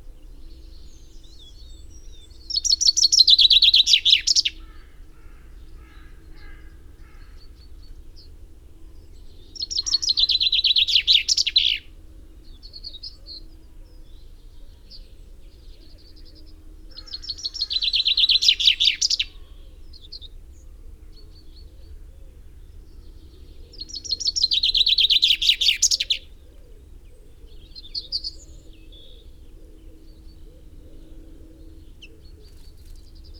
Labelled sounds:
Common Chaffinch (Fringilla coelebs)
- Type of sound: song